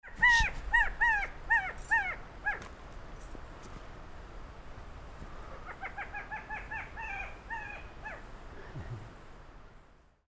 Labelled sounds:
Koepcke's Screech Owl (Megascops koepckeae)
- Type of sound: call, song
- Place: Madrigal Reserve, Loja, Ecuador
- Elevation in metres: 2300
- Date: 2018-05-18 21:00
- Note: Recorded in the Madrigal Private Reserve